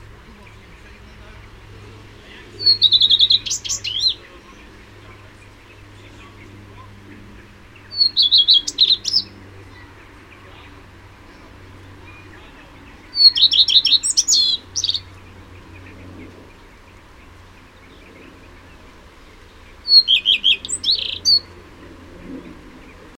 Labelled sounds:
Common Redstart (Phoenicurus phoenicurus)
- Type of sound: song